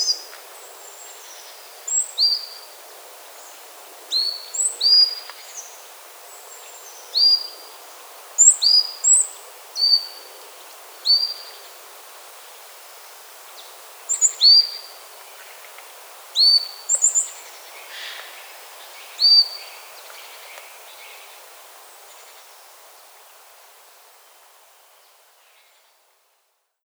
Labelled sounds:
Coal Tit (Periparus ater)
- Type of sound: call